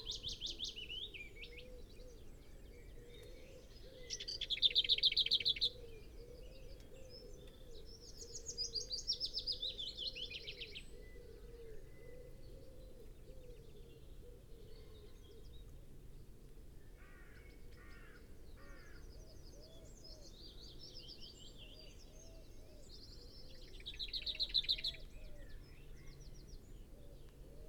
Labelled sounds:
Lesser Whitethroat (Curruca curruca)
- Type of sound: song